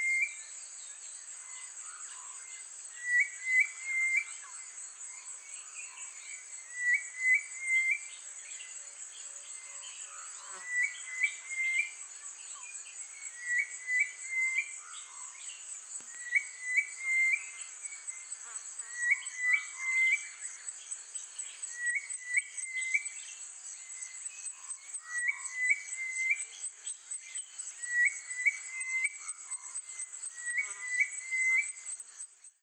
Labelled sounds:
Orange-breasted Bushshrike (Chlorophoneus sulfureopectus)
- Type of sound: song